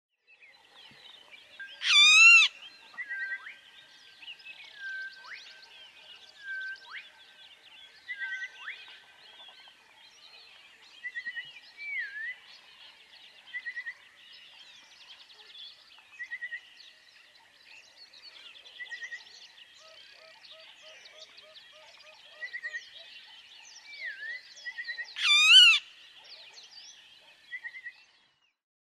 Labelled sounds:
Golden-tailed Woodpecker (Campethera abingoni)
- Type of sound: call
- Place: Ladysmith area, Kwazulu-Natal, South Africa
- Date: 2014-10-27 07:00